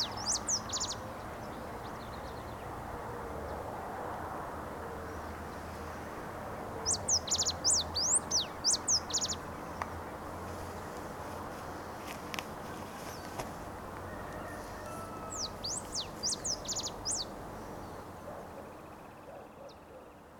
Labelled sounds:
Ringed Warbling Finch (Microspingus torquatus)
- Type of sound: song